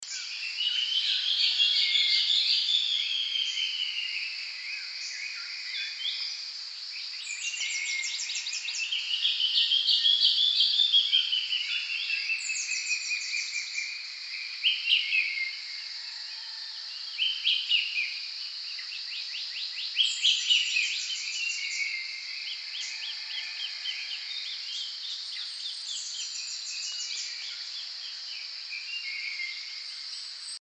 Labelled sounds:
Philippine Hawk-Cuckoo (Hierococcyx pectoralis)
- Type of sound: song
- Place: Nug-As Forest, Alcoy, Cebu, Central Visayas, Philippines
- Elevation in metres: 750
- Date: 2020-02-29 10:33